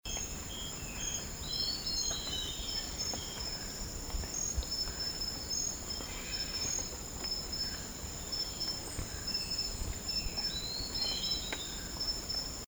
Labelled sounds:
Brown-capped Tyrannulet (Ornithion brunneicapillus)
- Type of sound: song
- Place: 17km NW Pedro Vicente Maldonado, Pichincha, Ecuador
- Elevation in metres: 300
- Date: 1997-07-12 06:55
- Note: Natural song, unseen. About 25-30m up in canopy of humid forest